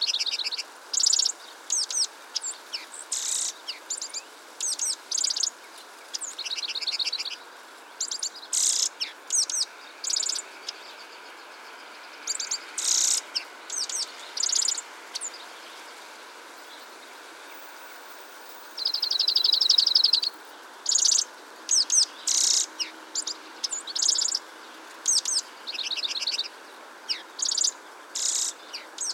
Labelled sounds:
Dark-eyed Junco (Junco hyemalis)
- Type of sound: song